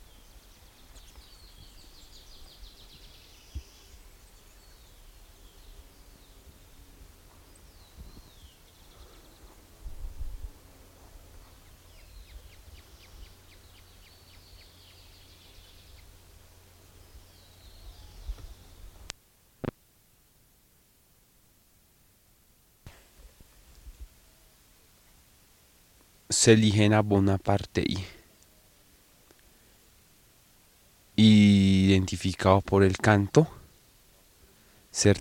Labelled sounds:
Golden-bellied Starfrontlet (Coeligena bonapartei)
- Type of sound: song